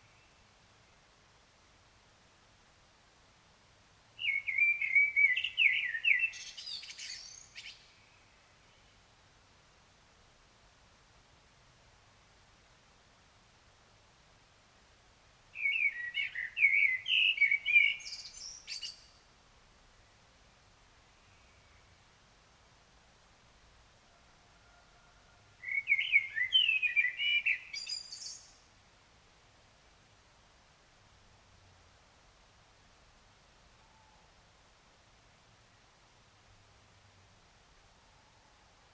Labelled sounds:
Common Blackbird (Turdus merula)
- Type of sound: song